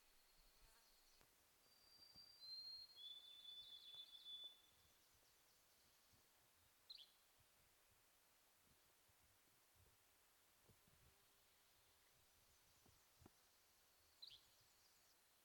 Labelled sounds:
Yellow-bellied Flycatcher (Empidonax flaviventris)
- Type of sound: song